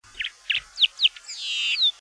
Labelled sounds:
Long-tailed Meadowlark (Leistes loyca)
- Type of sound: song
- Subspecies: catamarcana
- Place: La Poma, Salta, Argentina
- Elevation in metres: 3000
- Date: 2005-10-23 08:30
- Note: Song of perched male, group in irrigated alfalfa field